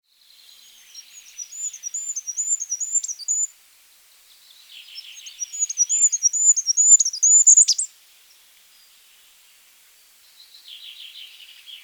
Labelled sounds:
Goldcrest (Regulus regulus)
- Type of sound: song
- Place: Trois-Ponts, Liège, Wallonie, Belgium
- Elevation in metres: 600
- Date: 2017-03-24 11:00